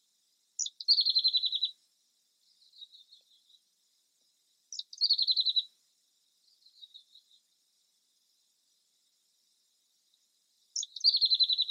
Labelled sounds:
Streaked Scrub Warbler (Scotocerca inquieta)